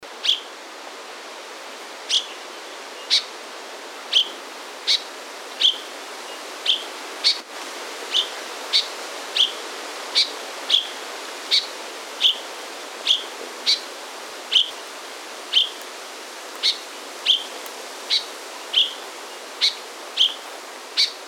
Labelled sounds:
Greyish-crowned Leafbird (Chloropsis lazulina)
- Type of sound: call
- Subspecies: melliana
- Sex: male
- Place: Fuzhou Forest Park, Fuzhou, Fujian Province, China
- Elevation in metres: 70
- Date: 2014-05-09 18:57
- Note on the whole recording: Same male as XC187404